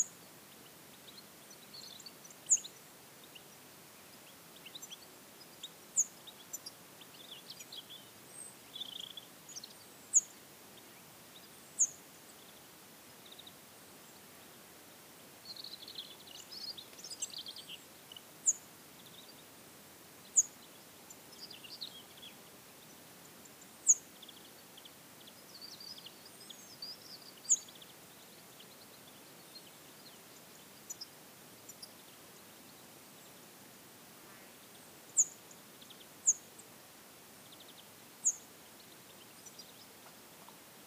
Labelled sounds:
Cirl Bunting (Emberiza cirlus)
- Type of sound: call